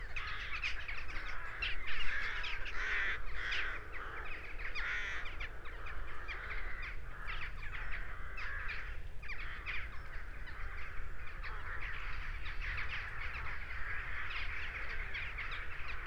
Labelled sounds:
Rook (Corvus frugilegus)
- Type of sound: call, flight call
- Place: Ryedale District (near Helperthorpe), North Yorkshire, England, United Kingdom
- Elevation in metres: 90
- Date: 2016-12-16 08:46
- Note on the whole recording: Rook calls ... not filtered ... parabolic ... background noise ... quite a few jackdaw calls